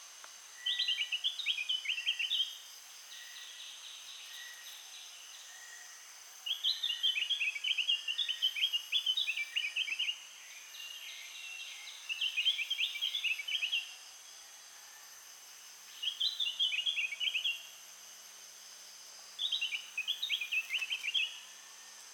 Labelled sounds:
Spectacled Bulbul (Ixodia erythropthalmos)
- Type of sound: song
- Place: Lenggor, Mersing District (near Kahang), Johor, Malaysia
- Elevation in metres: 60
- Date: 2023-04-30 07:32